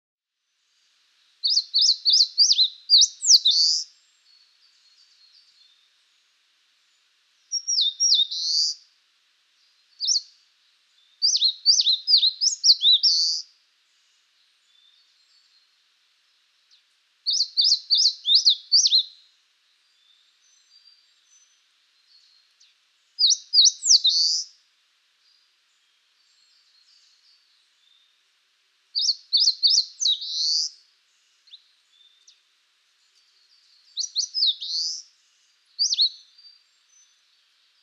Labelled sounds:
Eastern Crowned Warbler (Phylloscopus coronatus)
- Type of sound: song
- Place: Oketo Lake forest, Hokkaido, Japan
- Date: 2015-06-01 15:30